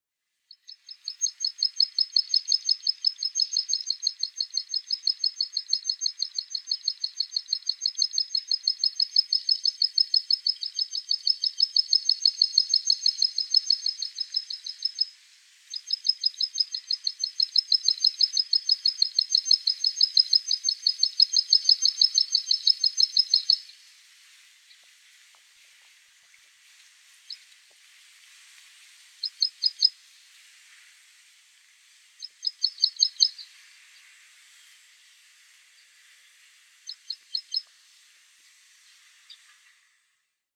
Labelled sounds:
Plain Prinia (Prinia inornata)
- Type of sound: song
- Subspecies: extensicauda
- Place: Luojing Water Conservation Forest, Shanghai, China
- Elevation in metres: 0
- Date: 2020-07-19 12:30